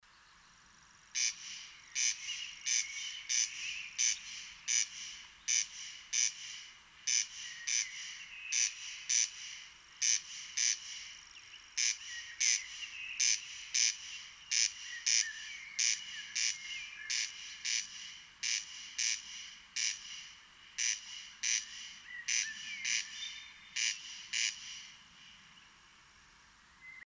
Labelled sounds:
Corn Crake (Crex crex)
- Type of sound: song
- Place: Bavaria (near Murnau am Staffelsee), Oberbayern, Bayern, Germany
- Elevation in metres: 650
- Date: 2017-05-29 21:30